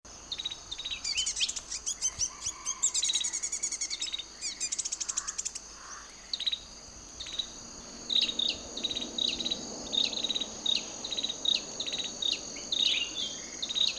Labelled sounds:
Dark-necked Tailorbird (Orthotomus atrogularis)
- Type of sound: call, duet, calls (duet)
- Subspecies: atrogularis
- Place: Banding Dam area, logging road, Perak, Malaysia
- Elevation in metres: 322
- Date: 2010-08-31 10:00